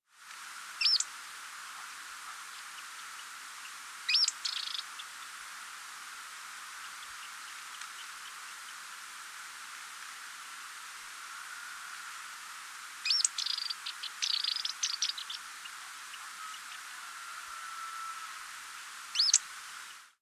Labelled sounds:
Tufted Tit-Tyrant (Anairetes parulus)